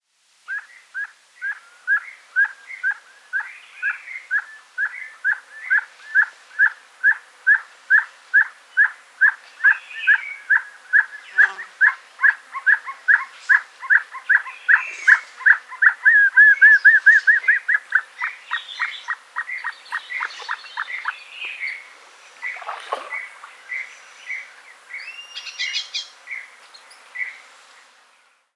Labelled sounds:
Two-banded Puffbird (Hypnelus bicinctus)
- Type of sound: song
- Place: Finca La Bretaña, Vereda Guaracuara, San Luis de Palenque, Casanare, Colombia
- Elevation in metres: 190
- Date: 2012-07-07 10:00
- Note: Dos individuos, 1 0 m mic, mata monte.Reference:OHMJPLCA2545